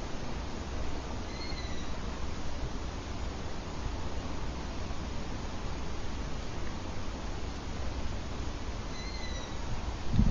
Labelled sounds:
Long-eared Owl (Asio otus)
- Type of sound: begging call